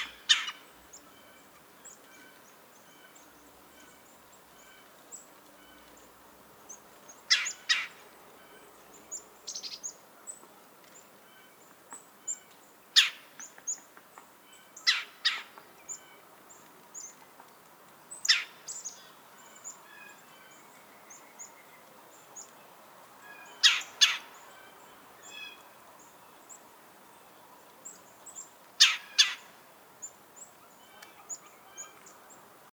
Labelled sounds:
Red-bellied Woodpecker (Melanerpes carolinus)
- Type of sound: call